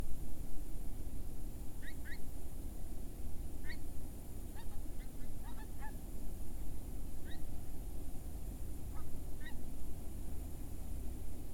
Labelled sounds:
Pink-footed Goose (Anser brachyrhynchus)
- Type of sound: call, flight call, nocturnal flight call
- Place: Flamborough, East Riding of Yorkshire, England, United Kingdom
- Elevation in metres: 50
- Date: 2020-10-26 23:30